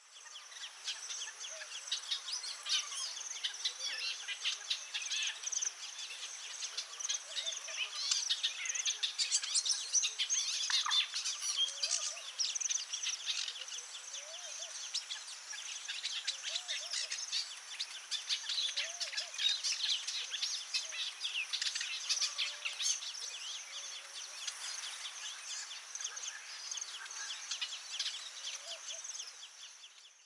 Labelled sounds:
Western Olivaceous Warbler (Iduna opaca)
- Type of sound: song
- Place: Réserve de faune de Ndiael, Saint-Louis, Senegal
- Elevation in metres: 0
- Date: 2019-11-03 07:30